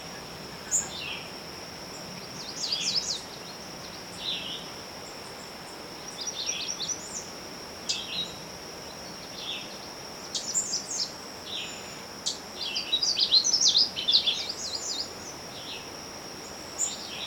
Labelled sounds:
Canada Warbler (Cardellina canadensis)
- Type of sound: song